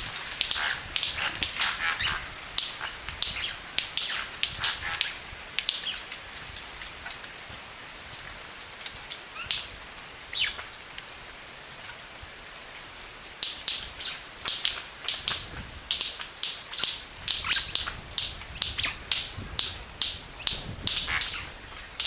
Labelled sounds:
White-bearded Manakin (Manacus manacus)